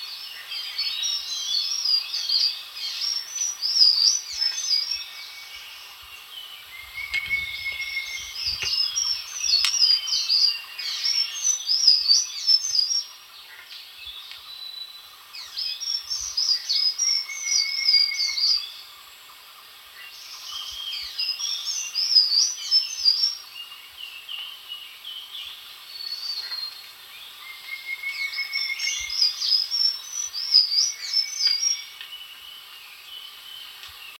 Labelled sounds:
Rufous-browed Flycatcher (Anthipes solitaris)
- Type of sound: song